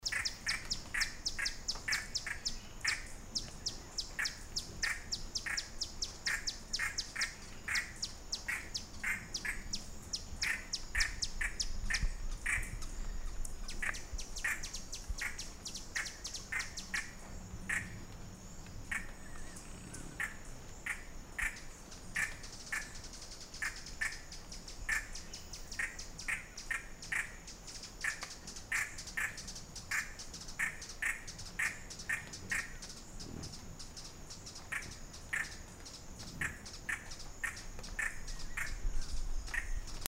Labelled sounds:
Spot-crowned Barbet (Capito maculicoronatus)
- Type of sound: Call
- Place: Altos del Torreon, Altos de Cerro Azul, Panama
- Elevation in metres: 850
- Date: 2010-07-22
- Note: Family group - apparently adults calling